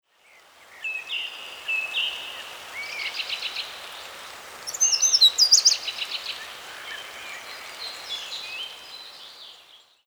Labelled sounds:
Eurasian Wren (Troglodytes troglodytes)
- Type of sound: song
- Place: Naturpark Stromberg-Heuchelberg, Baden-Württemberg, Germany
- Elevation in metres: 400
- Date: 2015-03-28
- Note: Wren with beak full of nesting material stops to have a closer look at me, sings a shortened strophe, then moves on. No alarm calls. Mixed forest, late afternoon